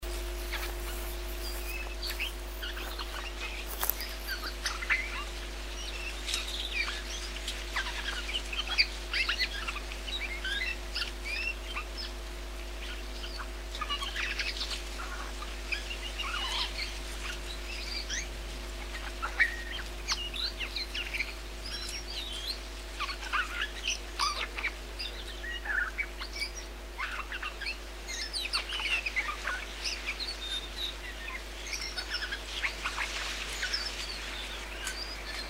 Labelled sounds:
Blue Whistling Thrush (Myophonus caeruleus)
- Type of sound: song
- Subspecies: temminckii
- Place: Road between Trongsa and Yotongla, Bhutan
- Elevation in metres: 850
- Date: 2012-11-14 11:00
- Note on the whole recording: Near some power-lines so there is a bit of a background hum I tried to filter out